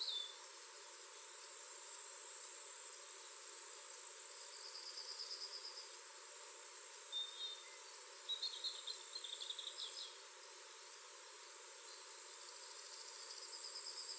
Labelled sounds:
European Robin (Erithacus rubecula)
- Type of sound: song